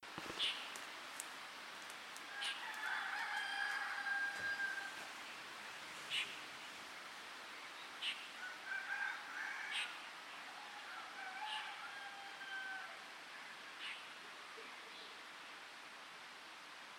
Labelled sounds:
Southern Marquesan Reed Warbler (Acrocephalus mendanae)
- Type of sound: call, song
- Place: Southern Group, Marquesas Islands, France
- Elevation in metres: 0
- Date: 2018-09-25 09:00